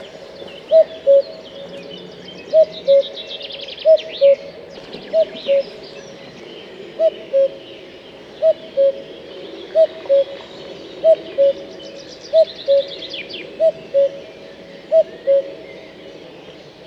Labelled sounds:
Common Cuckoo (Cuculus canorus)
- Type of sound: song
- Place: Les Bréviaires, Yvelines, Île-de-France, France
- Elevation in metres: 170
- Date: 2018-04-28 07:00